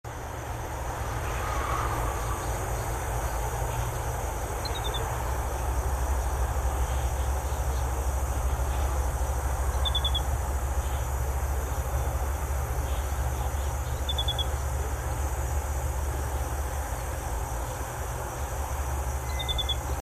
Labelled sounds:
Grey-breasted Crake (Laterallus exilis)
- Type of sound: song
- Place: Rancho Bella Vista, Lago de Yojoa, Santa Cruz de Yojoa, Cortés, Honduras
- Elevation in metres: 650
- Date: 2015-07-10 14:30